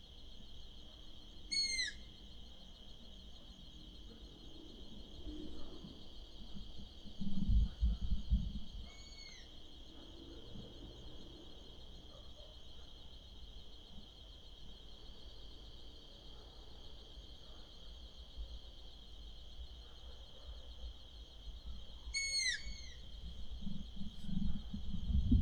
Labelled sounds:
Striped Owl (Asio clamator)
- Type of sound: song